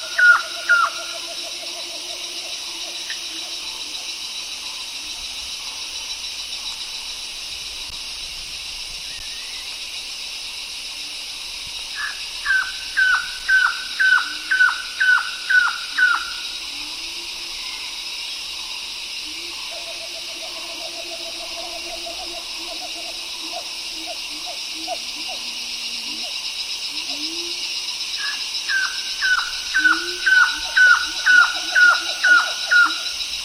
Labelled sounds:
Red-headed Trogon (Harpactes erythrocephalus)
- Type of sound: song